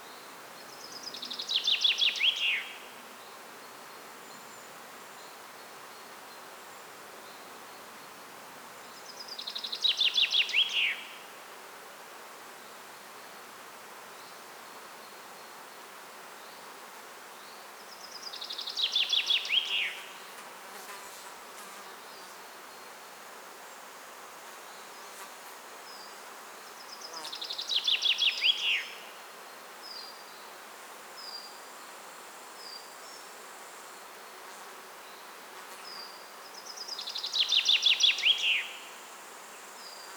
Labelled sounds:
Common Chaffinch (Fringilla coelebs)
- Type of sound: song